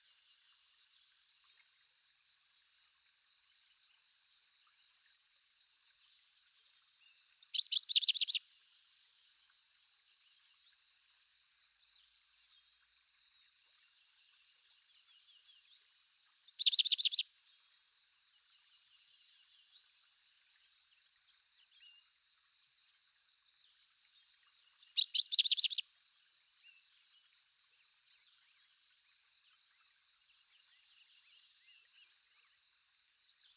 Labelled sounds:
Oaxaca Sparrow (Aimophila notosticta)
- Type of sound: song